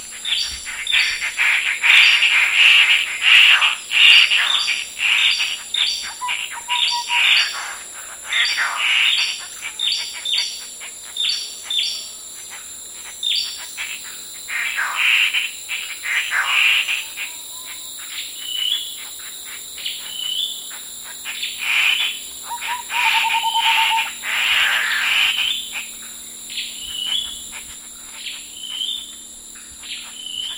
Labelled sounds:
Fluffy-backed Tit-Babbler (Macronus ptilosus)
- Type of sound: call, song
- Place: Borneo Nature Lodge, Kota Kinabatangan, Sabah, Borneo, Malaysia
- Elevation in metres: 10
- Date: 2013-08-22 12:30